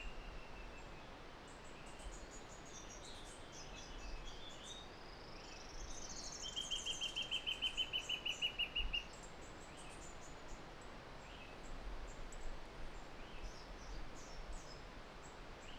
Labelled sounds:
Western Fire-eye (Pyriglena maura)
- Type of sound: song